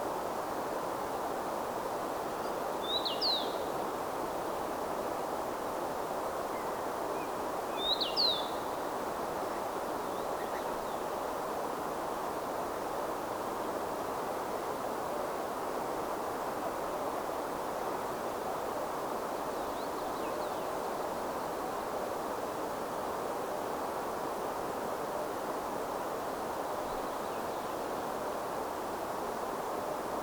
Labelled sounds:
Common Rosefinch (Carpodacus erythrinus)
- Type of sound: song